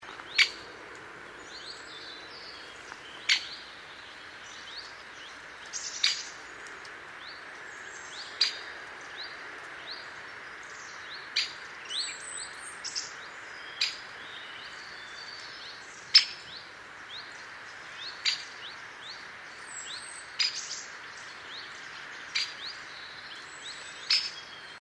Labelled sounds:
Great Spotted Woodpecker (Dendrocopos major)
- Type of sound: call
- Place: Riu Segre, Soses, Catalunya, Spain
- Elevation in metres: 110
- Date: 2010-11-07 9:45